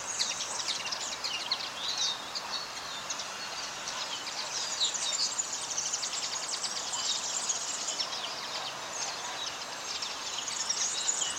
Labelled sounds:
Common Linnet (Linaria cannabina)